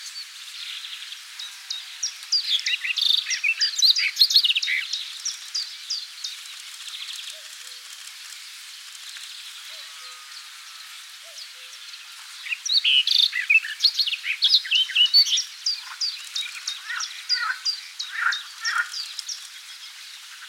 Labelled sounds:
Barred Warbler (Curruca nisoria)
- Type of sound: song
- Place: Uckermark (near Schwedt/Oder), Gryfino County, Brandenburg, Germany
- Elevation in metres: 0
- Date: 2016-05-27 10:30